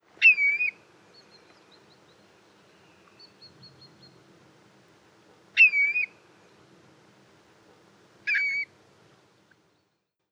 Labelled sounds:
Grey Plover (Pluvialis squatarola)
- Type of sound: call
- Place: Vitskärsudden, Västerbottens län, Sweden
- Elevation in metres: 0
- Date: 2020-09-20 07:00